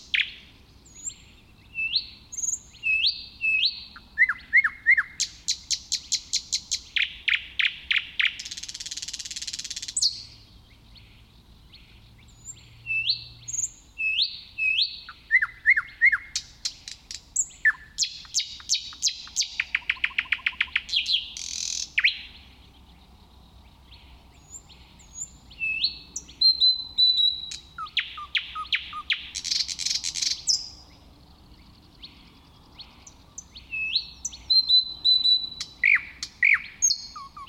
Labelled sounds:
Thrush Nightingale (Luscinia luscinia)
- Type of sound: song